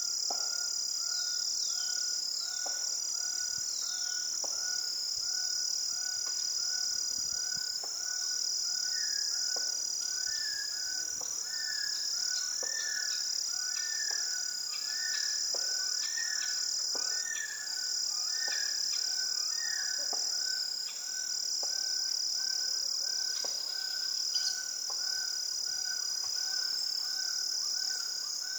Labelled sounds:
Laughing Falcon (Herpetotheres cachinnans)
- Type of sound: call